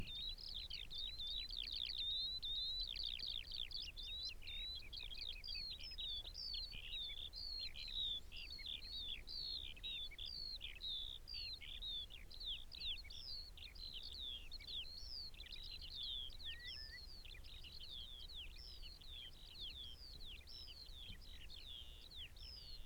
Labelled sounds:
Eurasian Skylark (Alauda arvensis)
- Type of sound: song
- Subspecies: arvensis
- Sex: male
- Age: adult
- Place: Ryedale District (near West Lutton), North Yorkshire, England, United Kingdom
- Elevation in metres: 110
- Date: 2021-06-24 06:06